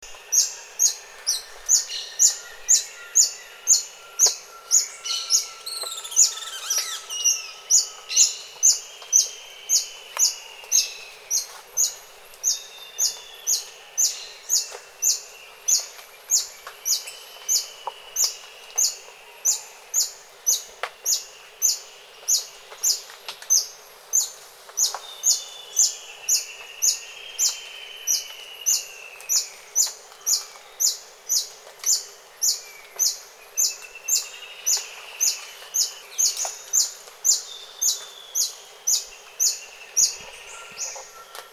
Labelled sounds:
White-bearded Hermit (Phaethornis hispidus)
- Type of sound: song
- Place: Purus River, Boca do Acre, State of Amazonas, Brazil
- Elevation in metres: 150
- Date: 2017-06-21 06:30
- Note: FCF02180 - Fonoteca Casa da Floresta